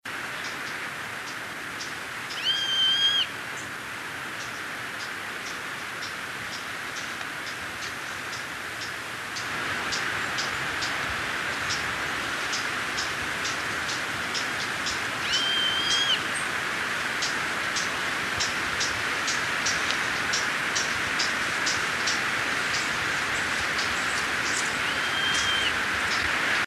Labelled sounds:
Rufous-tailed Hawk (Buteo ventralis)
- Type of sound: call
- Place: Río Lenca, Parque Nacional Alerce Andino, Llanquihue, Los Lagos, Chile
- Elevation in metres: 150
- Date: 2020-03-01 14:15
- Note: DCB 805-2, soaring